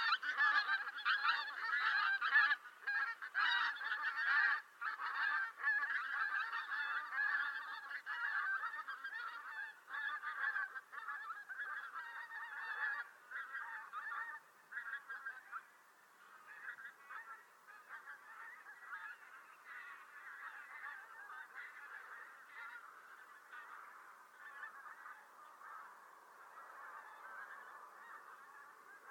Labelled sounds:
Pink-footed Goose (Anser brachyrhynchus)
- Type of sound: nocturnal flight call